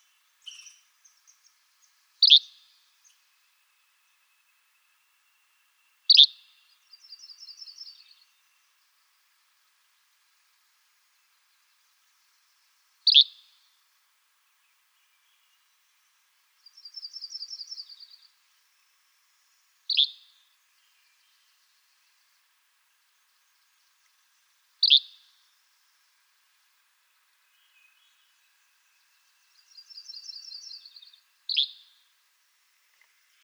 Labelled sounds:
Yellow-bellied Flycatcher (Empidonax flaviventris)
- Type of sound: song